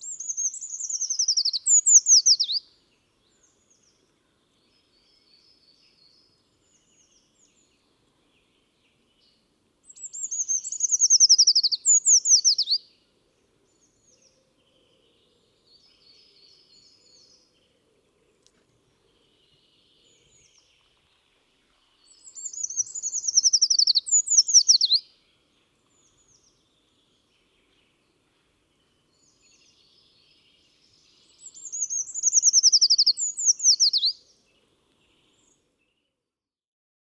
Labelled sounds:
Eurasian Treecreeper (Certhia familiaris)
- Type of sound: song